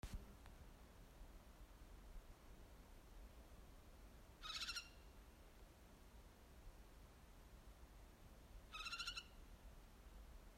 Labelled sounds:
Northern Hawk-Owl (Surnia ulula)
- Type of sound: alarm call
- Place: Visteby, Uppsala, Uppsala län, Sweden
- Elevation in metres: 30
- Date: 2019-12-27 15:30